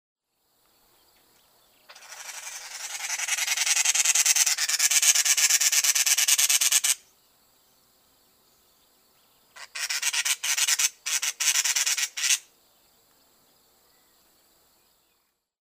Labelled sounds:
Cactus Wren (Campylorhynchus brunneicapillus)
- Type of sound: call
- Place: Box Canyon, Pima County, Arizona, United States
- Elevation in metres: 1500
- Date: 2019-07-24 05:40